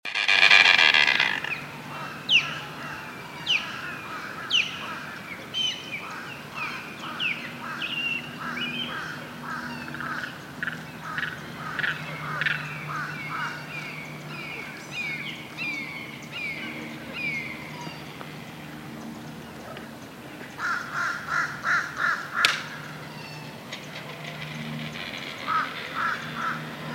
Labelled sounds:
Anhinga (Anhinga anhinga)
- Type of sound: call
- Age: adult
- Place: Circle B Bar Reserve, Lakeland, Polk County, Florida, United States
- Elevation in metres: 30
- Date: 2019-01-14 13:01